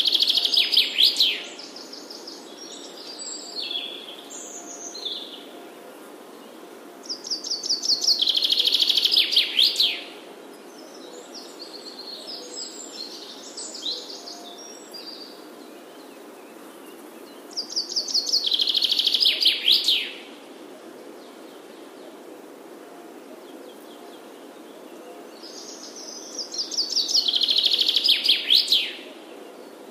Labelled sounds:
Common Chaffinch (Fringilla coelebs)
- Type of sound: song